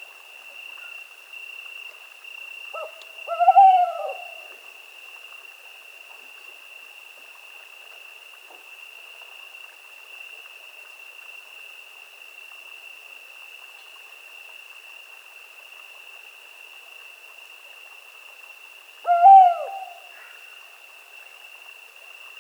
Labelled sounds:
Tawny Owl (Strix aluco)
- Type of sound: call